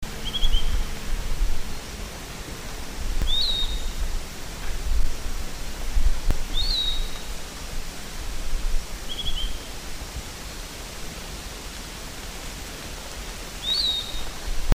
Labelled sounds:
Piratic Flycatcher (Legatus leucophaius)
- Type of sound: call
- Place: Brazil Centro, Angelina, Santa Catarina, Brazil
- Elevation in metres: 500
- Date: 2010-01-26 17:00